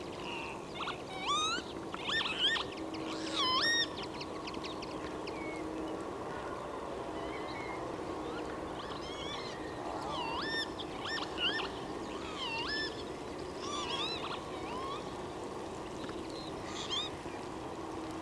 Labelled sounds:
Northern Lapwing (Vanellus vanellus)
- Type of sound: song
- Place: Pontorson, Manche, Normandie, France
- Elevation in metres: 10
- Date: 2022-03-01 16:30